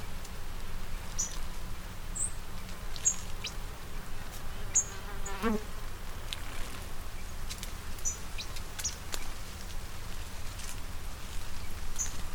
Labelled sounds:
White-crowned Sparrow (Zonotrichia leucophrys)
- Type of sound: call